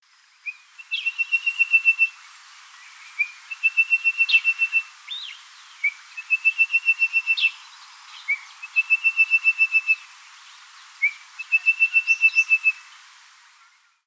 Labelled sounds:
Orange-breasted Bushshrike (Chlorophoneus sulfureopectus)
- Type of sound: song
- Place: Bathurst, Eastern Cape, South Africa
- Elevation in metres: 240
- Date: 2016-07-09 08:00